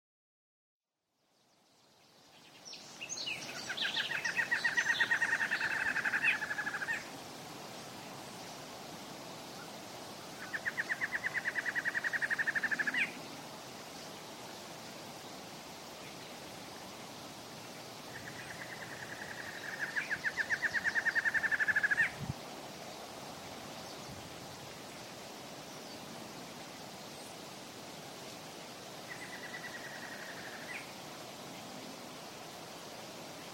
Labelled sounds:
Barred Antshrike (Thamnophilus doliatus)
- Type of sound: song
- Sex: female, male
- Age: adult
- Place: El Tizatillo, near Tegucigalpa, Honduras
- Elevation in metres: 1300
- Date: 2023-02-04 08:30
- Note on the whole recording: 3 birds singing at different distances